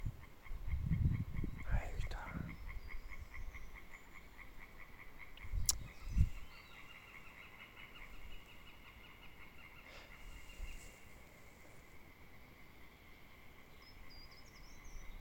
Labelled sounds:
Northern Goshawk (Accipiter gentilis)
- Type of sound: call
- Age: adult
- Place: Jelsi, Province of Campobasso, Molise, Italy
- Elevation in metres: 650
- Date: 2021-04-25 11:00